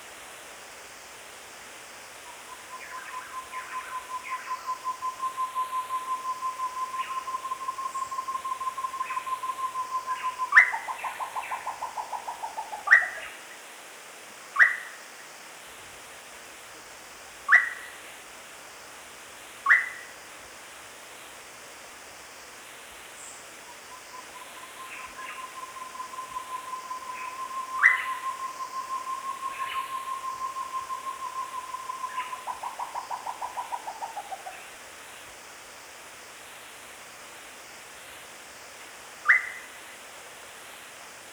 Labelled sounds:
Short-tailed Antthrush (Chamaeza campanisona)